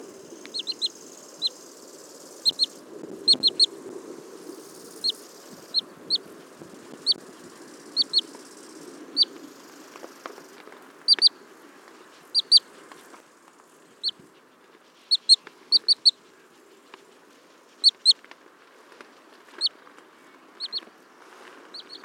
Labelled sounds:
Wood Sandpiper (Tringa glareola)
- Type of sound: flight call
- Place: Vendeuvre-du-Poitou, Vienne, Nouvelle-Aquitaine, France
- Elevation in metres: 100
- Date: 2015-08-15 13:00
- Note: Coming to a halt. Flying over water